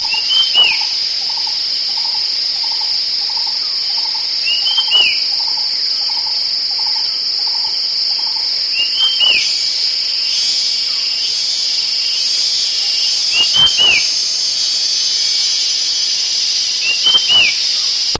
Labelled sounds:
Puff-throated Babbler (Pellorneum ruficeps)
- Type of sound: call
- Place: Cuc Phuong NP, Vietnam
- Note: Previously published on AVoCet as AV5399. Certainty: 100%. ID determined by: not specifically indicated; recordist normally sees birds recorded and indicates if any question; distinctive. GPS: xeno-canto. Recorded May 26-31, 1994